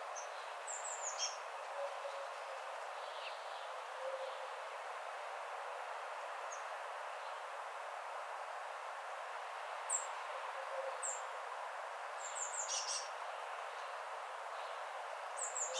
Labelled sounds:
Eurasian Blue Tit (Cyanistes caeruleus)
- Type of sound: call